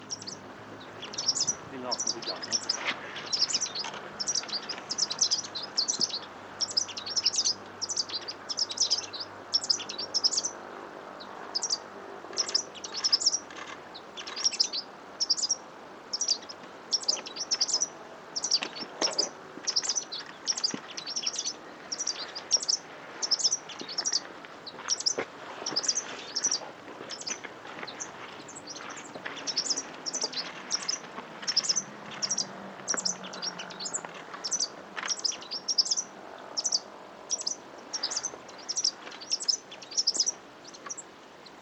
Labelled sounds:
Giant Conebill (Conirostrum binghami)
- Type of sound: song
- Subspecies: fraseri
- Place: El Cajas National Park, Azuay, Ecuador
- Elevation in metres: 3800
- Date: 2014-01-01 14:30
- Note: In a small polylepis grove, 2 birds here, probably a pair